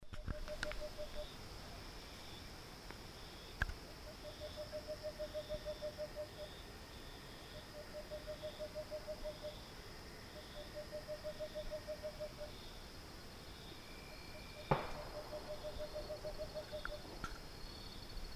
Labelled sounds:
Whiskered Screech Owl (Megascops trichopsis)
- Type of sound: song
- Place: San Francisco, Choluteca (Road to Jícaro Grande and El Trapiche), Honduras
- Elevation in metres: 1000
- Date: 2014-11-20 17:30